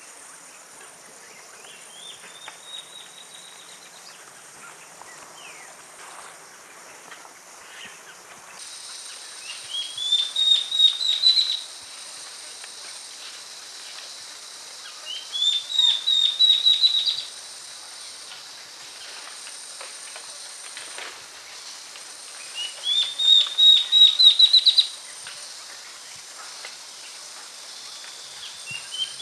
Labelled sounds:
Dot-winged Antwren (Microrhopias quixensis)
- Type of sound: song